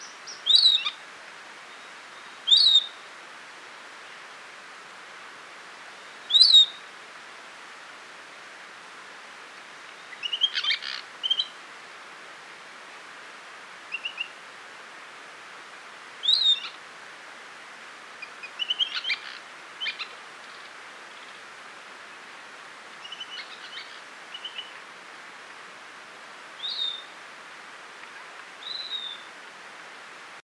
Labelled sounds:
Piratic Flycatcher (Legatus leucophaius)